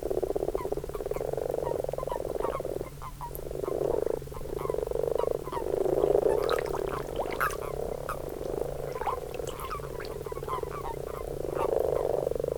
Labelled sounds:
Common Frog (Rana temporaria)
- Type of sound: advertisement call